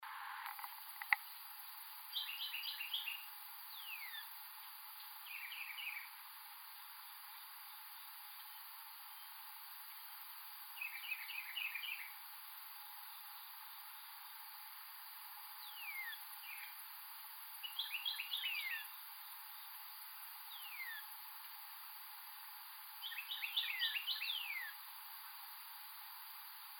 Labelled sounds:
Carolina Wren (Thryothorus ludovicianus)
- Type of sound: song
- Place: Spindletop Farm, United States
- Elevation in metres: 280
- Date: 2015-08-11 10:00